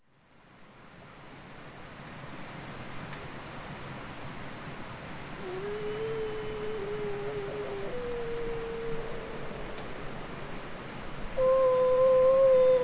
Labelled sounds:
Magenta Petrel (Pterodroma magentae)
- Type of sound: call
- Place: Upper Tuku Valley, Chatham Island, New Zealand
- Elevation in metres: 220
- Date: 2015-10-02 00:00